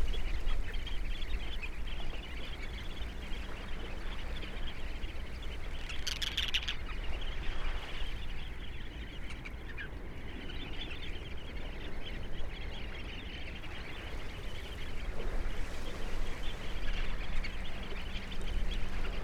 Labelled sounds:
Sanderling (Calidris alba)
- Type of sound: call